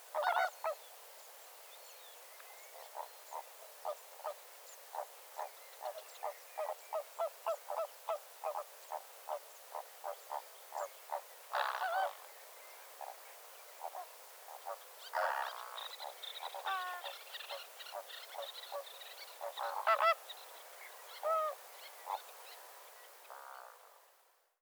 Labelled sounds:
Greater Flamingo (Phoenicopterus roseus)